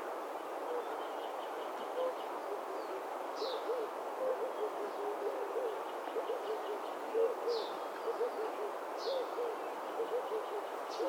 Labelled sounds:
Tambourine Dove (Turtur tympanistria)
- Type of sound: song